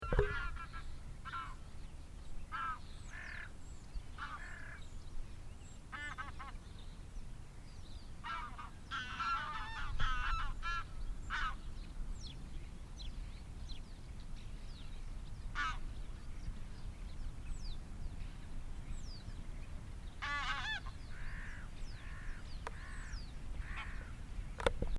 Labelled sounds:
Greylag Goose (Anser anser)
- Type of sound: flight call
- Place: Virkie, Shetland Islands, Scotland, United Kingdom
- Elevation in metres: 30
- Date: 2019-10-12 09:30
- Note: Calls from flock of 30 birds, possibly Icelandic, flying south